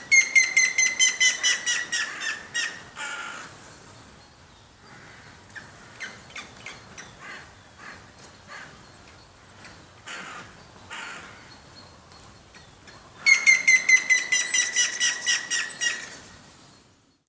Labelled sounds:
Grey-headed Woodpecker (Picus canus)
- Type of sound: song